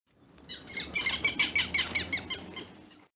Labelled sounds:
Southern Lapwing (Vanellus chilensis)
- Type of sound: alarm call
- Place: Laguna de la Herrera, Mosquera, Cundinamarca, Colombia
- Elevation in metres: 2500
- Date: 2016-02-21 09:00